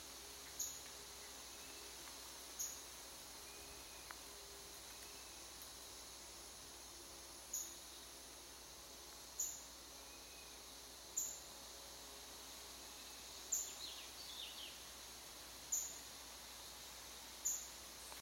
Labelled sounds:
Yellow-olive Flatbill (Tolmomyias sulphurescens)
- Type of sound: call
- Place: Gamboa Woodlot, Panama
- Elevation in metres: 20
- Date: 2021-06-06 13:00